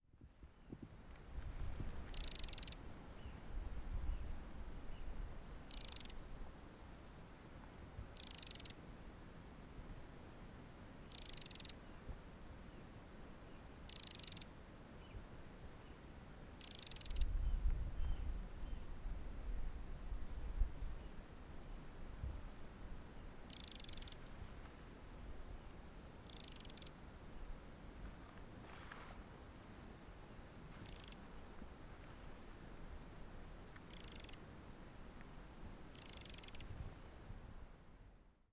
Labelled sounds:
Eurasian Wren (Troglodytes troglodytes)
- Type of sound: call
- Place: Horn Head, Ireland
- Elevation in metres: 100
- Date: 2020-07-23 18:00
- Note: Calling bird in sheltered, heathery gully